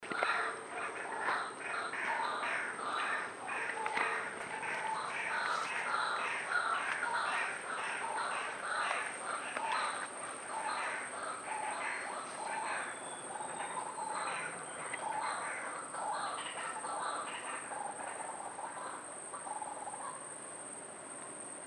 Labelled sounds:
White-breasted Waterhen (Amaurornis phoenicurus)
- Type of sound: call
- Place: Penjaringan (near North Jakarta), Kota Jakarta Utara, Daerah Khusus Ibukota Jakarta, Indonesia
- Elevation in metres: 0
- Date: 2018-11-30 12:26